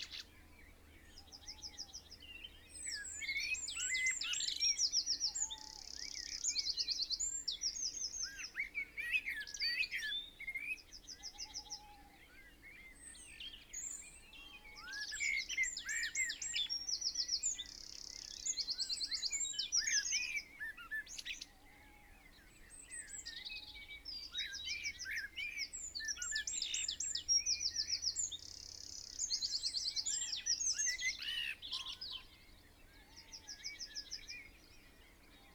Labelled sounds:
Eurasian Wren (Troglodytes troglodytes)
- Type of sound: song